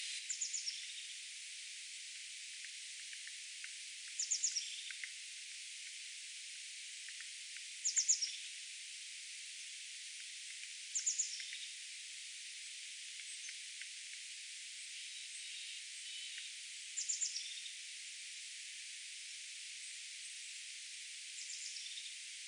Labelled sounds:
European Crested Tit (Lophophanes cristatus)
- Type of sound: call
- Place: Augsburg, Haunstetten-Ost, Siebentischwald, Germany
- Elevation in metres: 500
- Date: 2015-12-30 09:00